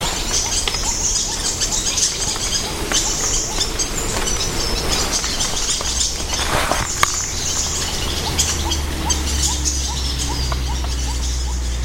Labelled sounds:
Chestnut-crested Yuhina (Staphida everetti)
- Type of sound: call
- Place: Mount Kinabalu, Wasai Waterfall overlook, Sabah, Borneo, Malaysia
- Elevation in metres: 1800
- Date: 2012-11-12 14:28
- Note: a flock quickly on the move